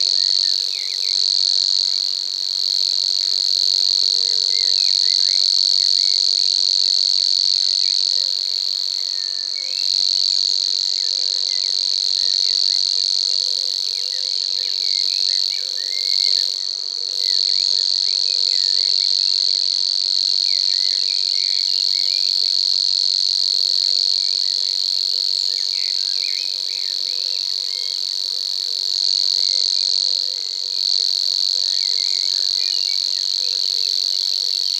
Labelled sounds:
Savi's Warbler (Locustella luscinioides)